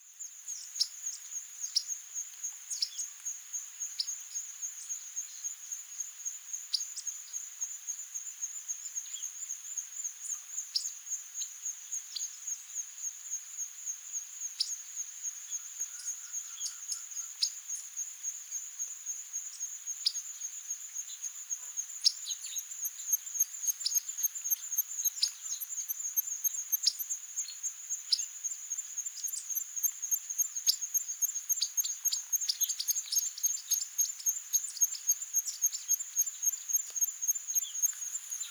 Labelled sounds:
Northern Red Bishop (Euplectes franciscanus)
- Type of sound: call
- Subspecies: franciscanus
- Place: Simal, Fatick, Senegal
- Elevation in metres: 5
- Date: 2020-01-18 18:30